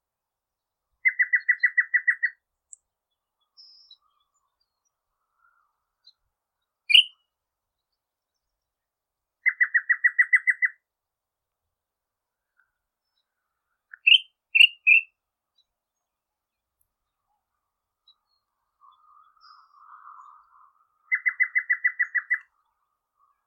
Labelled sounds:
Yellow-breasted Chat (Icteria virens)
- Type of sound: song
- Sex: male
- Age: adult
- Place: Arcata, Humboldt County, California, United States
- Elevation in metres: 10
- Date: 2019-05-13 09:30
- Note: Coastal marsh Tascam DR-05 Audacity